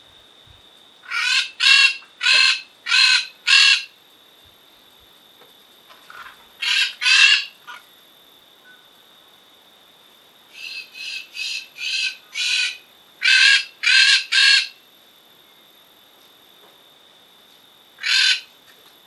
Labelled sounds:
Peach-fronted Parakeet (Eupsittula aurea)
- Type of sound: call
- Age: adult
- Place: Santa Rita do Novo Destino, Goiás, Chácara Jayrson, Brazil
- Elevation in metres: 500
- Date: 2021-08-31 16:42